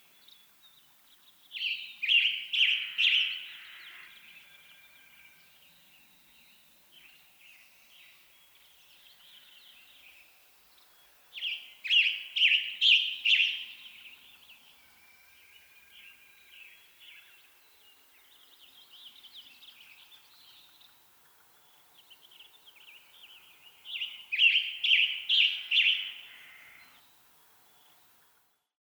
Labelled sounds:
Western Tanager (Piranga ludoviciana)
- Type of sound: song